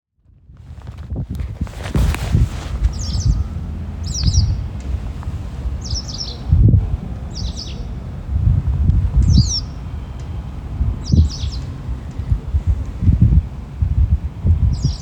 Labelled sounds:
White Wagtail (Motacilla alba)
- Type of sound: call, song
- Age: adult
- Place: Nome, Nome Census Area, Alaska, United States
- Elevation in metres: 10
- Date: 2023-06-03 12:50
- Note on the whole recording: note sylable song and zeree call note from a bird sitting on top of a building